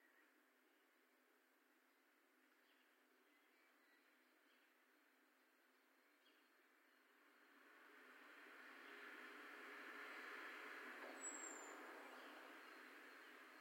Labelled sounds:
Common Blackbird (Turdus merula)